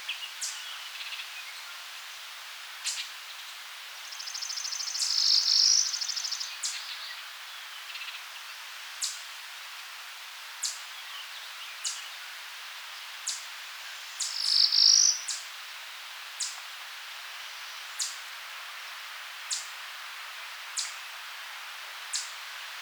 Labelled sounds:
Cerulean Warbler (Setophaga cerulea)
- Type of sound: song